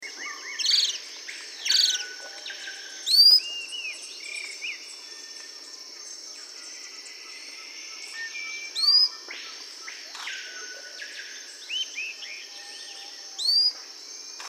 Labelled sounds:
White-browed Purpletuft (Iodopleura isabellae)
- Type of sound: call
- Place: Yasuní Research Station, Parque Nacional Yasuní, Orellana, Ecuador
- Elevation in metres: 250
- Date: 2010-08-22 07:15
- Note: two different call types; recorded from the canopy tower